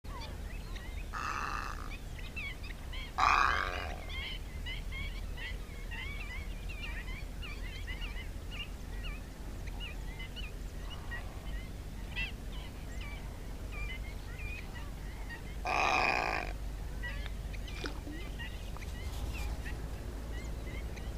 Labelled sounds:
Little Egret (Egretta garzetta)
- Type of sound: call
- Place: salinas de bonanza, sanlúcar de barrameda, cádiz, andalucía, Spain
- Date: 2016-06-18